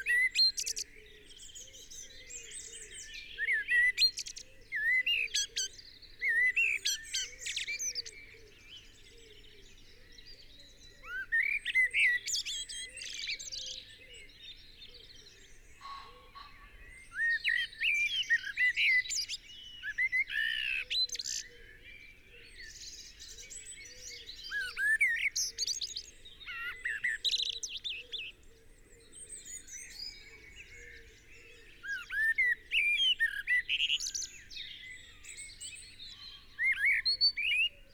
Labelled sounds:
Common Blackbird (Turdus merula)
- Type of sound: song